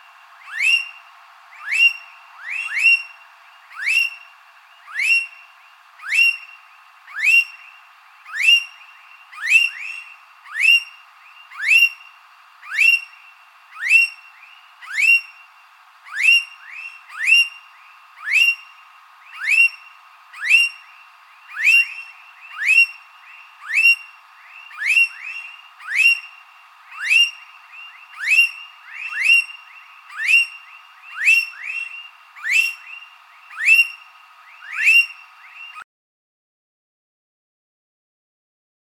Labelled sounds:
Blue-faced Honeyeater (Entomyzon cyanotis)